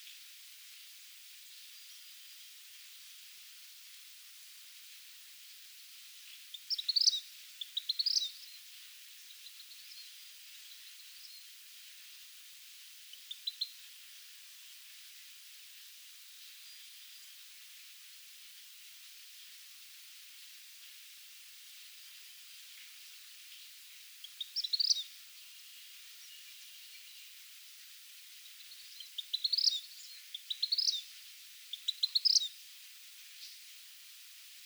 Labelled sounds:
Vermilion Flycatcher (Pyrocephalus obscurus)